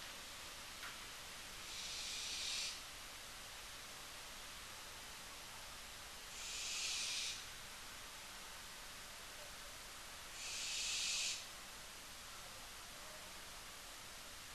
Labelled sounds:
Western Barn Owl (Tyto alba)
- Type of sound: begging call